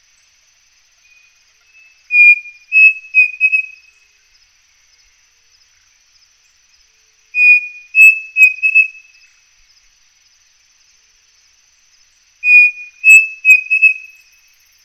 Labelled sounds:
Pavonine Cuckoo (Dromococcyx pavoninus)
- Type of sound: song